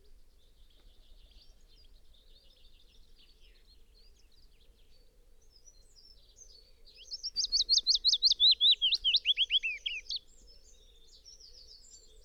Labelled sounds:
Willow Warbler (Phylloscopus trochilus)
- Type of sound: song